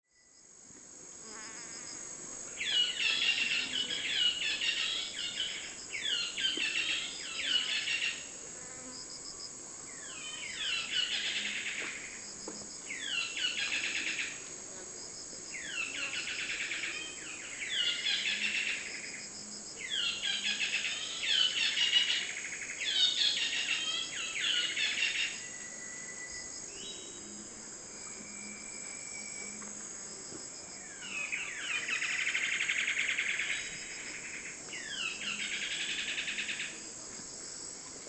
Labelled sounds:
Common Paradise Kingfisher (Tanysiptera galatea)
- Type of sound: call, song
- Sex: female, male
- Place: Lolobata National Park, Binagara Halmahera, Indonesia
- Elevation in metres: 190
- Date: 2015-01-04 16:39